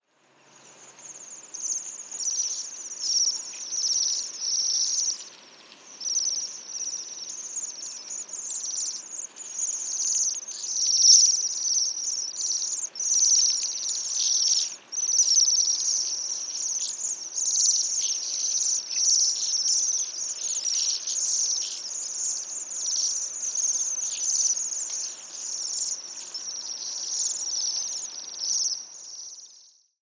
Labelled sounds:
Bohemian Waxwing (Bombycilla garrulus)
- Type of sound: call
- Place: Umeå stad, Västerbottens län, Sweden
- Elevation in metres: 10
- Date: 2021-12-19 10:00